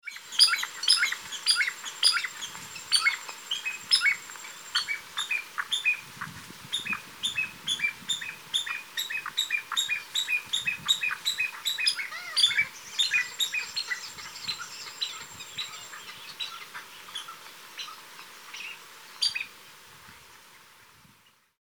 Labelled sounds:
Groove-billed Ani (Crotophaga sulcirostris)
- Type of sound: call, song
- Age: adult
- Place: Playa del Rey wetlands, Puntarenas, Costa Rica
- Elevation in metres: 10
- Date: 2023-09-05 13:30
- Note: calling youngster